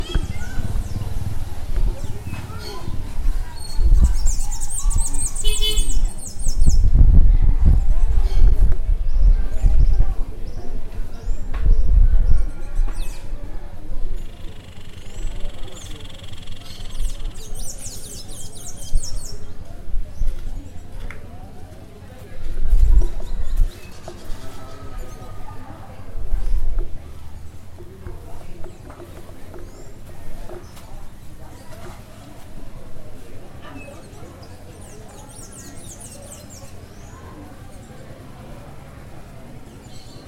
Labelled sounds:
Blue-grey Tanager (Thraupis episcopus)
- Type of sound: song
- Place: San José de Uré, San José de Uré, Córdoba, Colombia
- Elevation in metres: 80
- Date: 2016-08-16 08:30
- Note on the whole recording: 5 individuals on a tree near to riparin vegetation. Recording distance was 5 meters